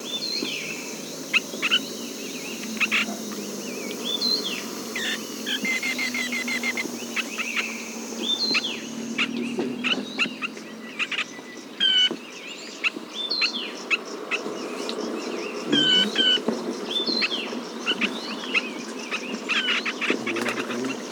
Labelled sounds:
Taiwan Fulvetta (Fulvetta formosana)
- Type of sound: call, song
- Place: Yuan Feng, Nantou County, Taiwan Province, Taiwan
- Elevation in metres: 2800
- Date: 2018-04-26 05:59
- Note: Tascam DR100 MKIII + Telinga Stereo MKII + 22"Paralobe About 10m away. Untypical song